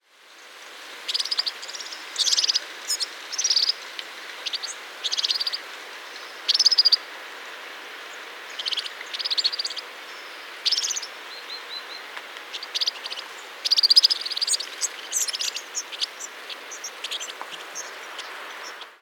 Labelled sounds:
European Serin (Serinus serinus)
- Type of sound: flight call
- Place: Gänsbrunnen, Thal District, Canton of Solothurn, Switzerland
- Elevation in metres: 950
- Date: 2017-10-20 08:46